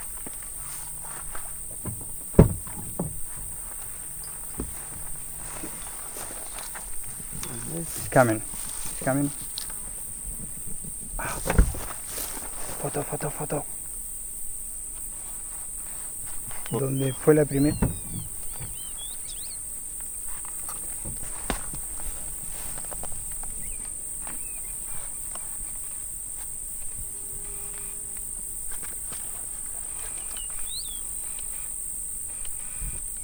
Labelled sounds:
Ibera Seedeater (Sporophila digiacomoi)
- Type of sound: song